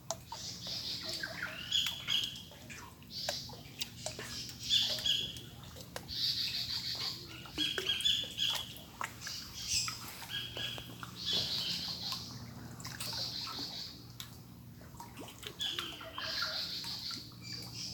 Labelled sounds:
Broad-billed Flycatcher (Myiagra ruficollis)
- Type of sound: song
- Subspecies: mimikae
- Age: adult
- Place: East Point, Darwin Municipality, Northern Territory, Australia
- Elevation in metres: 20
- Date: 2021-10-27 08:27